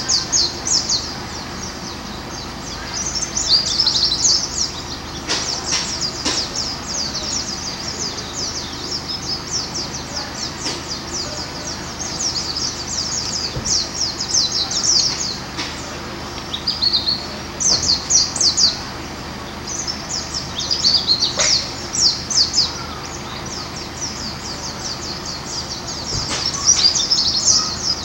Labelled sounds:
Lowland White-eye (Zosterops meyeni)
- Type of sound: call